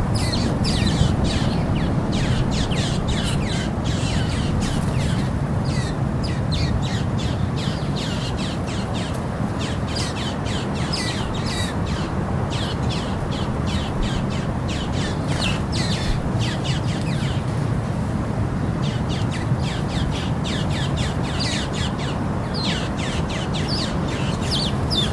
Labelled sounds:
Iago Sparrow (Passer iagoensis)
- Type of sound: call